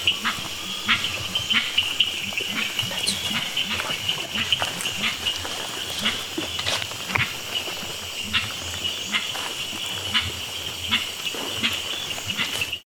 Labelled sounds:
Pale-winged Trumpeter (Psophia leucoptera)
- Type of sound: alarm call